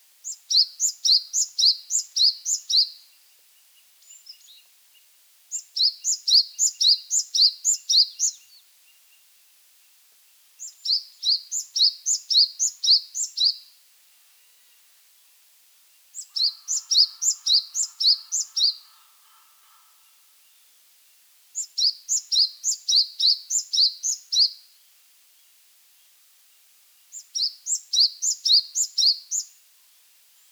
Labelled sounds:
Japanese Tit (Parus minor)
- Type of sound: song